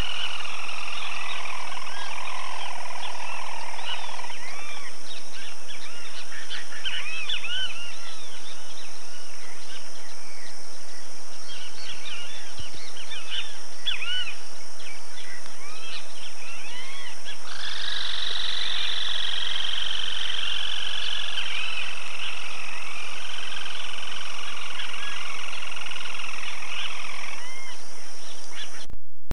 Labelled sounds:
Rufous-sided Crake (Laterallus melanophaius)
- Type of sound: song